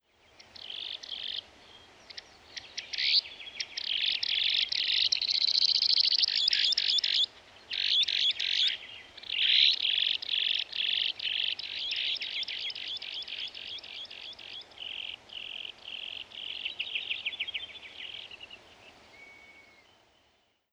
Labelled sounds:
Broad-billed Sandpiper (Calidris falcinellus)
- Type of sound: song
- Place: Övre Soppero, Kiruna Municipality, Norrbottens län, Sweden
- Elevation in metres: 380
- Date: 2021-06-02 04:00